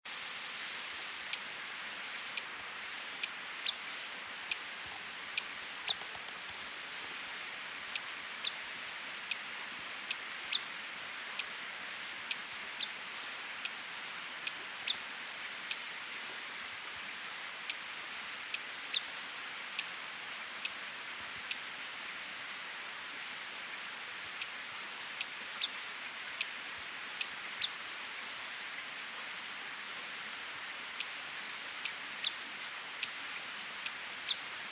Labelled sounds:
White-vented Violetear (Colibri serrirostris)
- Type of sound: song
- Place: Serra da Bocaina, São José do Barreiro, São Paulo, Brazil
- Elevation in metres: 1540
- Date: 1998-01-22 16:50
- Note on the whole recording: DCB 213-2